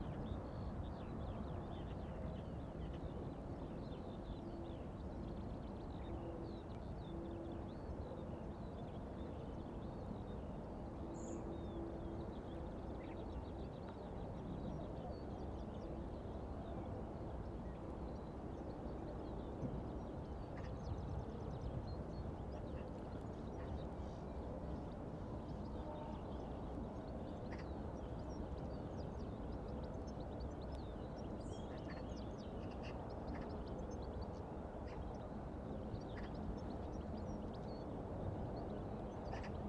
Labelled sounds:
Eurasian Skylark (Alauda arvensis)
- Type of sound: song
- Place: Rozvadiv, Mykolaivs'kyi district, L'vivs'ka oblast, Ukraine
- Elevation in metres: 240
- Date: 2023-06-08 18:30